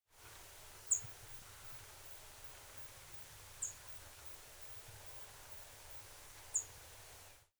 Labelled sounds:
American Tree Sparrow (Spizelloides arborea)
- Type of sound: flight call
- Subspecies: ochracea
- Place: L Rd NW, Douglas Co., Washington, United States
- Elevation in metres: 903
- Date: 2010-01-30 9:10